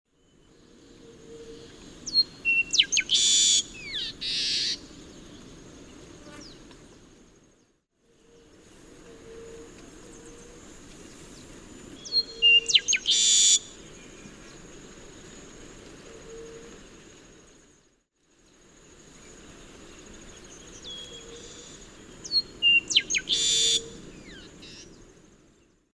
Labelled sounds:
Peruvian Meadowlark (Leistes bellicosus)
- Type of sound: call, song
- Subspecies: bellicosa
- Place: Manabí: Pedernales, Ecuador
- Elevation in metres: 30
- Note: Moore et al. 2013: Bird Sounds of Ecuador DVD Perched male. Intervals halved